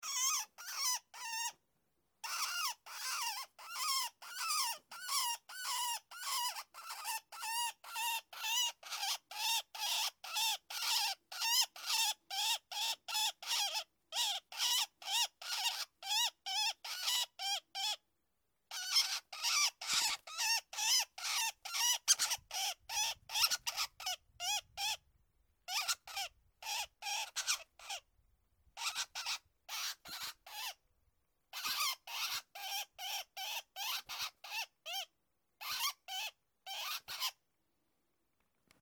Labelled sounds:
Middle Spotted Woodpecker (Dendrocoptes medius)
- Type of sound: alarm call
- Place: Neretas pagasts, Nereta Municipality, Latvia
- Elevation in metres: 100
- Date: 2017-07-14 09:09